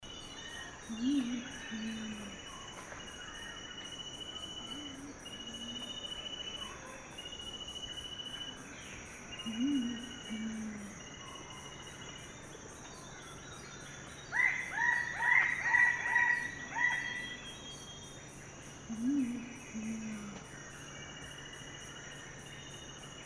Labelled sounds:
Pinon's Imperial Pigeon (Ducula pinon)
- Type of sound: song
- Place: Kota Waisai, Kabupaten Raja Ampat, Papua Barat, Indonesia
- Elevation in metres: 110
- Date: 2018-11-12 08:10